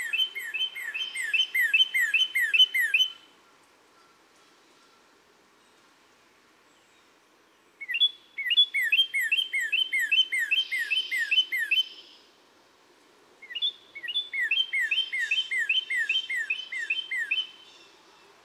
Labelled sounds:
Northern Cardinal (Cardinalis cardinalis)